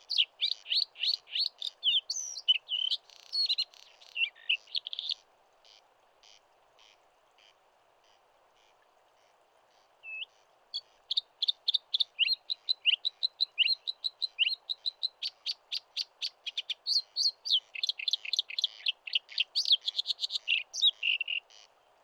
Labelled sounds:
Bluethroat (Luscinia svecica)
- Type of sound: song